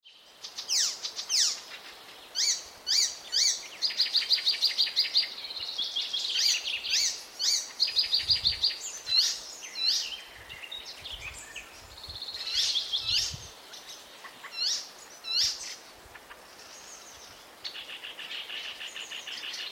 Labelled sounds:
Icterine Warbler (Hippolais icterina)
- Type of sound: imitation, song
- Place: Ruotila, Kouvola, Kymenlaakso, Finland
- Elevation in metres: 40
- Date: 2015-07-05 06:57